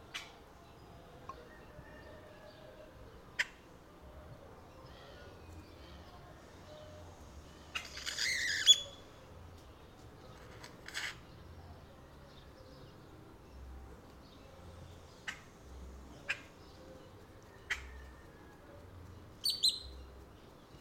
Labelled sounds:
Great-tailed Grackle (Quiscalus mexicanus)